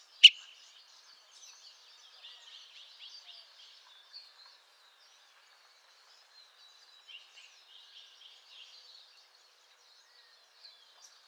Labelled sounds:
Curve-billed Thrasher (Toxostoma curvirostre)
- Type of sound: begging call